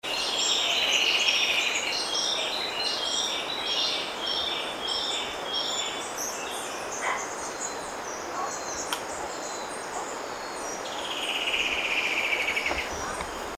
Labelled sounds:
Trilling Gnatwren (Ramphocaenus melanurus)
- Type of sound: song
- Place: El Pelicano Lodge, Perez Zeledon, Costa Rica
- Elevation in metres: 1200
- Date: 2012-07-08
- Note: I was watching two woodcreepers in the early morning moving through the treeline when I got this but the old two bird scenario got me. The woodcreepers turned out to be Streak-headed and this is from an unseen Long-billed Gnatwren. Corrected by Dan Lane